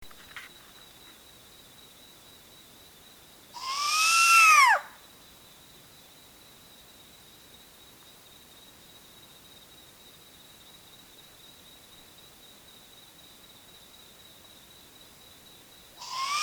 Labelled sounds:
Rusty-barred Owl (Strix hylophila)
- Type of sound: call
- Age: juvenile
- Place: Itamonte, Itamonte, Minas Gerais, Brazil
- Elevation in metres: 2100
- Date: 2013-09-14 19:15
- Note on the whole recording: A chick calling in a tree